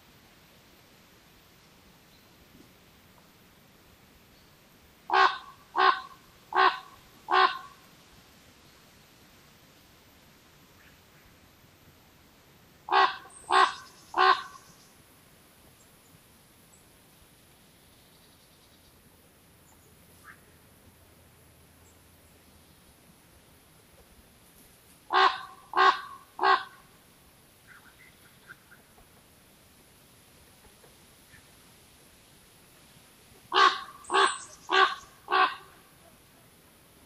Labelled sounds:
Northern Raven (Corvus corax)
- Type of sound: call